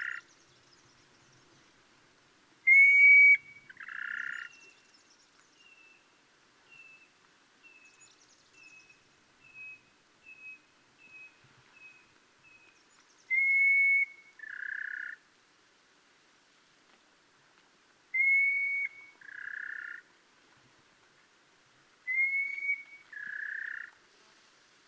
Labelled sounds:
Muisca Antpitta (Grallaria rufula)